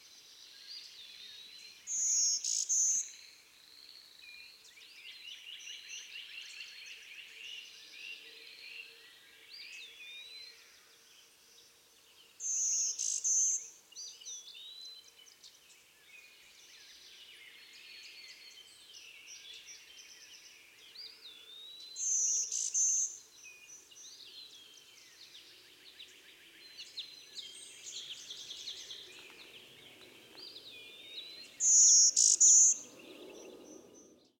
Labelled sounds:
Blue-winged Warbler (Vermivora cyanoptera)
- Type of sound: aberrant song